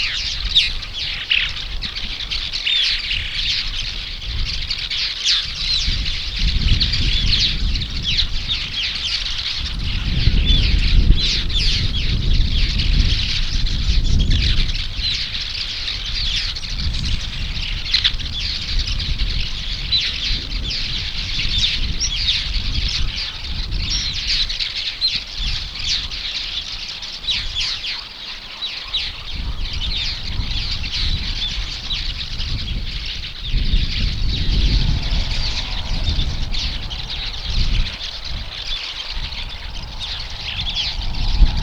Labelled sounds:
South African Cliff Swallow (Petrochelidon spilodera)
- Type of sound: call